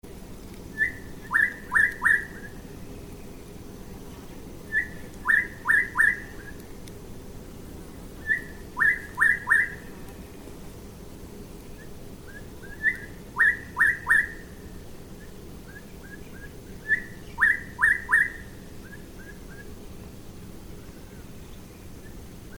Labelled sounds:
Doherty's Bushshrike (Telophorus dohertyi)
- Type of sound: song
- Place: Kibira Forest NP (Teza), Burundi
- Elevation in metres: 2130
- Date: 2011-02-06 07:45
- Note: Thanks to R. Demey & N. Borrow for putting a name on this recording